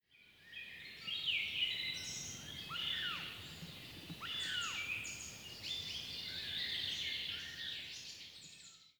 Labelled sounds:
Northern Goshawk (Accipiter gentilis)
- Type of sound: call, wailing call
- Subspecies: gentilis
- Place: Naturpark Stromberg-Heuchelberg, Baden-Württemberg, Germany
- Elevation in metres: 400
- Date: 2020-05-17 05:37